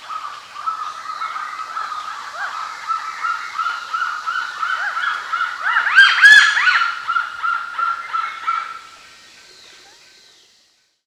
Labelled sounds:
Bushy-crested Hornbill (Anorrhinus galeritus)
- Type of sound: call